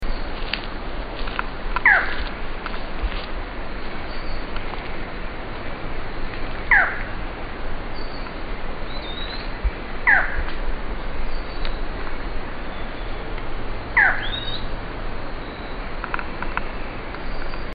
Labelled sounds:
Barred Forest Falcon (Micrastur ruficollis)
- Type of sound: song
- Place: Taquaruçu, Palmas, Tocantins, Brazil
- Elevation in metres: 480
- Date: 2013-08-31 07:44
- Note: Recorded in a slope forest near stream